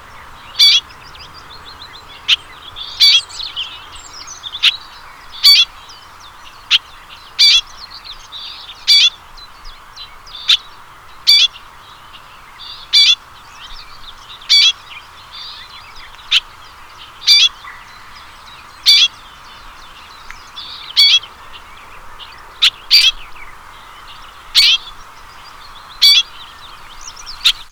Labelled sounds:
Garden Warbler (Sylvia borin)
- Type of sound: begging call